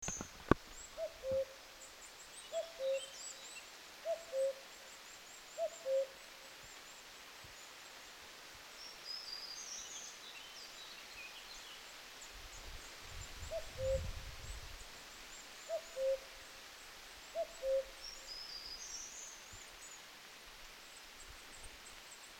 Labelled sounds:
Common Cuckoo (Cuculus canorus)
- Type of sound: song
- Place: Serranía de Cuenca (La Huérguina), Cuenca, Castilla-La Mancha, Spain
- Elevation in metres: 1200
- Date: 2021-06-12 09:30